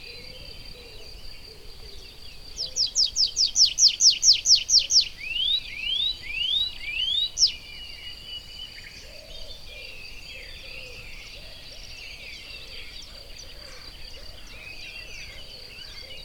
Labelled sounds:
Tree Pipit (Anthus trivialis)
- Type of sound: song
- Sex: male
- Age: adult
- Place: Arrondissement de Châtellerault (near Berthegon), Vienne, Nouvelle-Aquitaine, France
- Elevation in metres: 80
- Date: 2021-04-28 11:30
- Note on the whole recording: Song from a perch